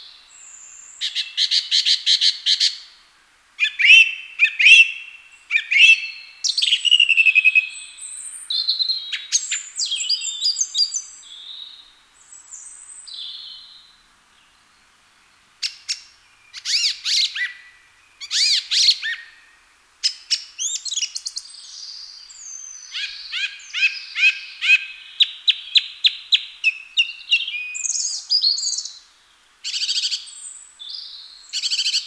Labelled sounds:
Song Thrush (Turdus philomelos)
- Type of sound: song